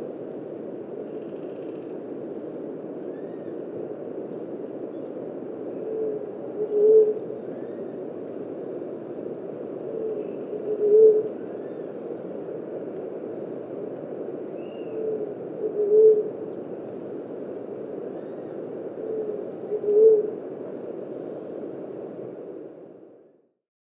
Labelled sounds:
Yungas Dove (Leptotila megalura)
- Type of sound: song